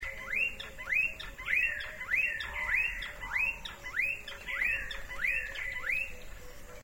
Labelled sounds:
Black-backed Puffback (Dryoscopus cubla)
- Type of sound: call
- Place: South Luangwa National Park Mushilashi, Zambia
- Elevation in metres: 510
- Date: 2008-02-20 08:00